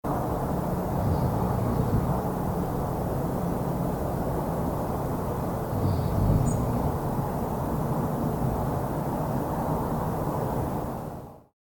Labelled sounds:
European Robin (Erithacus rubecula)
- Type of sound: nocturnal flight call
- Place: Pihlajamäki, Helsinki, Uusimaa, Finland
- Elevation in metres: 40
- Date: 2020-09-08 02:53